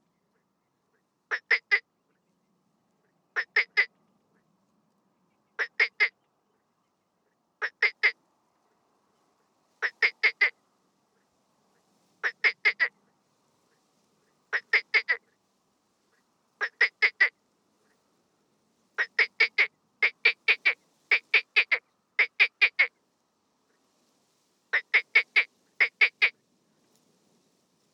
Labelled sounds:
Balkan frog (Pelophylax kurtmuelleri)
- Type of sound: advertisement call
- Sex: male
- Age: adult
- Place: Daviaud - Les Ores - Van002, France
- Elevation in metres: 0
- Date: 2023-04-18 16:55